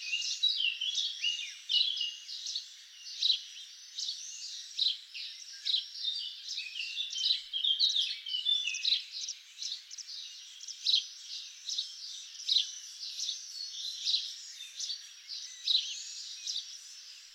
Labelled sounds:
Eurasian Blackcap (Sylvia atricapilla)
- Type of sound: song